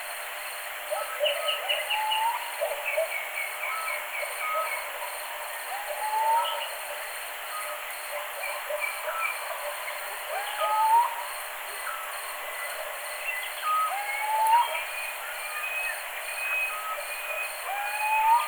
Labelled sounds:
Little Owl (Athene noctua)